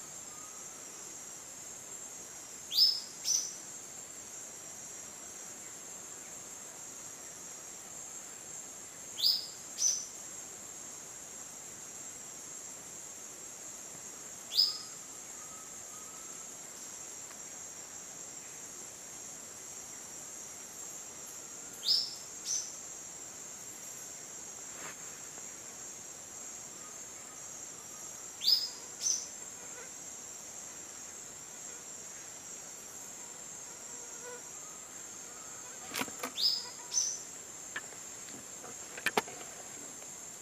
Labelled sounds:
Lesser Woodcreeper (Xiphorhynchus fuscus)
- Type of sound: call